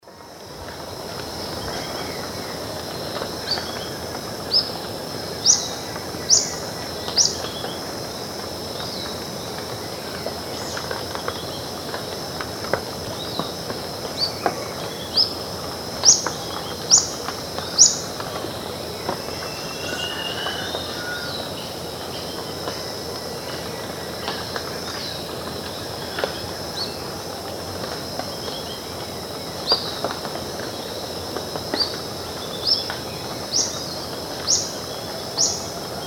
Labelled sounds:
Olive-faced Flatbill (Tolmomyias viridiceps)
- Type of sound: song
- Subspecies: viridiceps
- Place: Morona-Santiago: e-slope Cord. de Cutucú: Uuntsuants, Ecuador
- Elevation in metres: 560
- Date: 2002-02-03 06:15